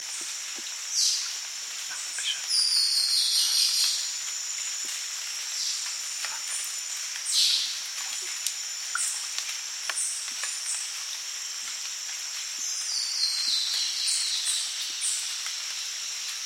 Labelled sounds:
Green-and-rufous Kingfisher (Chloroceryle inda)
- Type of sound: song
- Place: Roura, Crique Saint-Georges, French Guiana
- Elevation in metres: 10
- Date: 2019-02-03 09:30